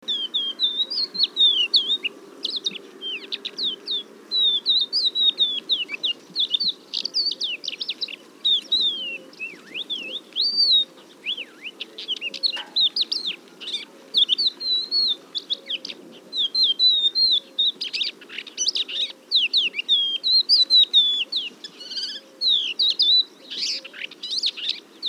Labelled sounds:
Crested Lark (Galerida cristata)
- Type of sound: song
- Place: Akçakent, Nizip, Gaziantep, Turkey
- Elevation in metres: 500
- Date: 2000-05-06